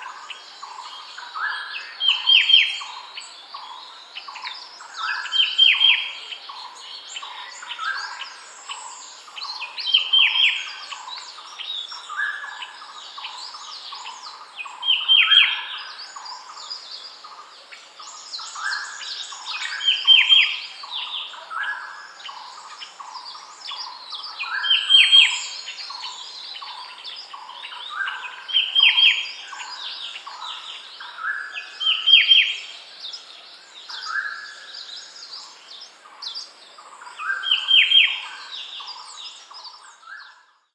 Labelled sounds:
Himalayan Shrike-babbler (Pteruthius ripleyi)
- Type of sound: song